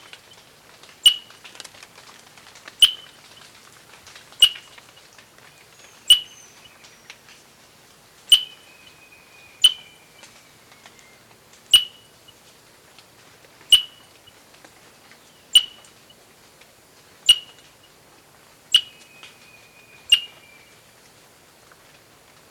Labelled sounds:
Slaty Bristlefront (Merulaxis ater)
- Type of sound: call